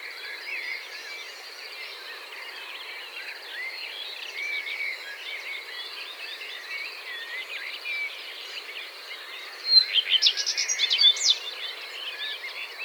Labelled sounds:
Common Redstart (Phoenicurus phoenicurus)
- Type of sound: song